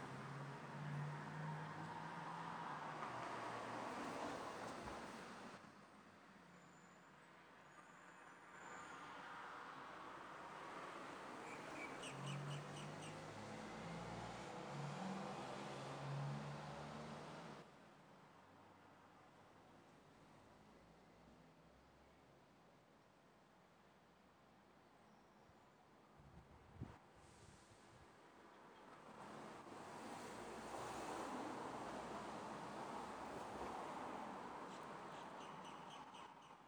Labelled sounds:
Common Myna (Acridotheres tristis)
- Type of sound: song